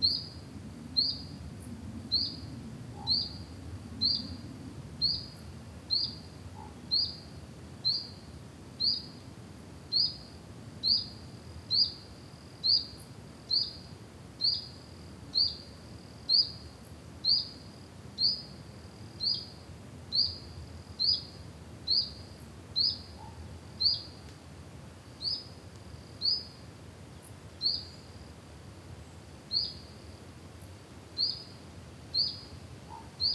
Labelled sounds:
Common Chiffchaff (Phylloscopus collybita)